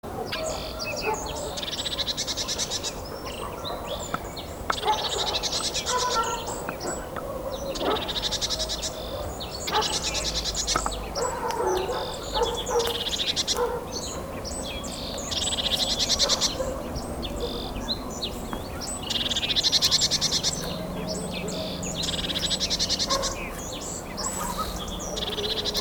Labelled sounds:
Azure Tit (Cyanistes cyanus)
- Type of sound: alarm call
- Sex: male
- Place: Sibirtsevo, Chernigovskiy rayon, Primorskiy kray, Russian Federation
- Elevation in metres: 70
- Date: 2015-05-04 09:00